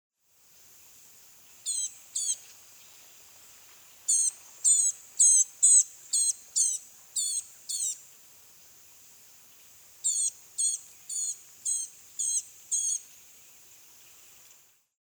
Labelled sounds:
Blue-grey Gnatcatcher (Polioptila caerulea)
- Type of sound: call
- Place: Tosohatchee Wildlife Management Area, Orange County, Florida, United States
- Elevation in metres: 10
- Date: 2014-03-04 09:40
- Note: in oak